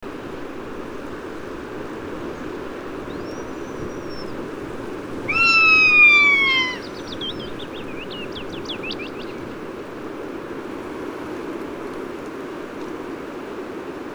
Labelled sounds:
Rough-legged Buzzard (Buteo lagopus)
- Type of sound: call
- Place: Båtsfjord, Finnmark, Norway
- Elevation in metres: 260
- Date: 2004-06-21